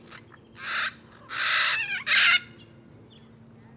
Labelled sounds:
Red-crowned Amazon (Amazona viridigenalis)
- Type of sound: call
- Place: Los Angeles, Los Angeles County, California, United States
- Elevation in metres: 550
- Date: 2015-03-17 17:30
- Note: introduced exotic